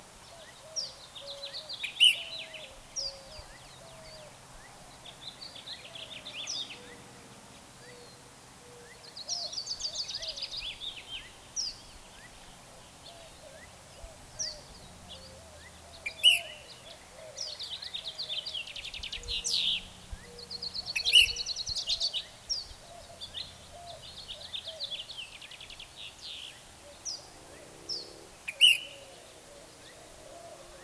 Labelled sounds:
Ash-throated Flycatcher (Myiarchus cinerascens)
- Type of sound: call
- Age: adult
- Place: Skyline Belair Estates, Pima County, Arizona, United States
- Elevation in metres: 850
- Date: 2021-04-24 07:30
- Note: Normalized with light HP filtering. Suburban neighborhood with mixed mesquite and paloverde shrubs